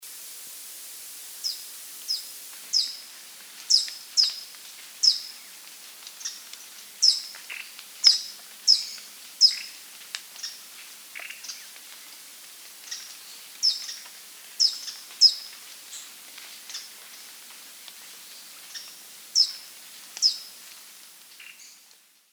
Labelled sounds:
Scale-throated Hermit (Phaethornis eurynome)
- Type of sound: flight call
- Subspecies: eurynome
- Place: Boraceia Biological Station, SP state, Brazil
- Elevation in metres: 825
- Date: 2000-06-02 07:24